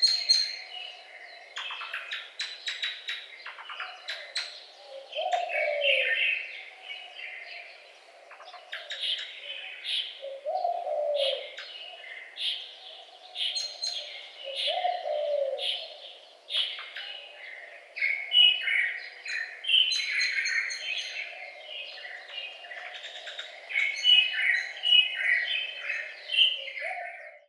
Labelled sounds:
Chinese Blackbird (Turdus mandarinus)
- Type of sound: call